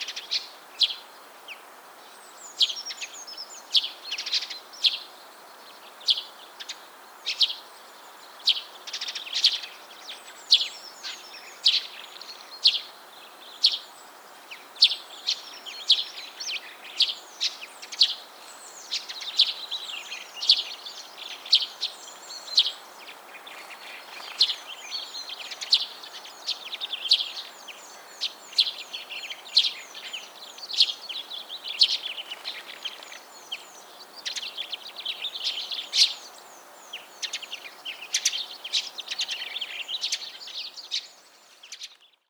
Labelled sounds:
Eurasian Tree Sparrow (Passer montanus)